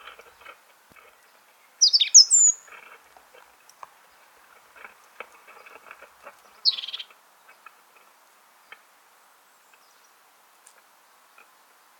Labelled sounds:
African Blue Tit (Cyanistes teneriffae)
- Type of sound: call